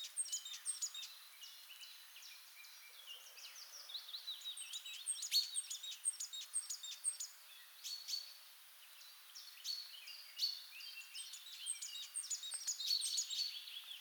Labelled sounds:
Goldcrest (Regulus regulus)
- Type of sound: aberrant, song
- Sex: male
- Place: Elspeet, Nunspeet, Gelderland, Netherlands
- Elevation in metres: 50
- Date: 2015-06-10 06:15
- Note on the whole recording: Never heard before.. very strange. Reminiscent of Magpie-like calls